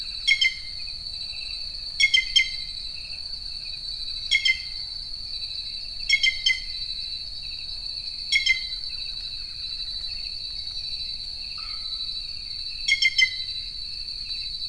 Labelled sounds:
White-naped Jay (Cyanocorax cyanopogon)
- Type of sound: call
- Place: Chapada de Araripe, Ceará, Brazil
- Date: 2004-01-30 05:30
- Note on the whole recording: ID certainty 100%. (Archiv. tape 304 side B track 26 seq. C)